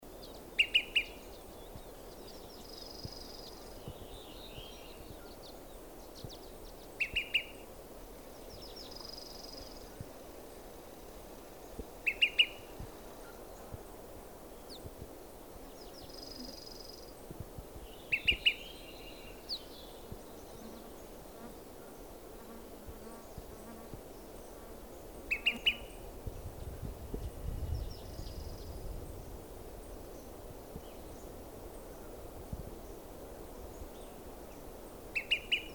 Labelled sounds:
Olive-sided Flycatcher (Contopus cooperi)
- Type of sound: call
- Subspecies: majorinus
- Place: La Corona Arriba, Sierra San Pedro Martir, Baja California, Mexico
- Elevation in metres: 2400
- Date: 2006-05-09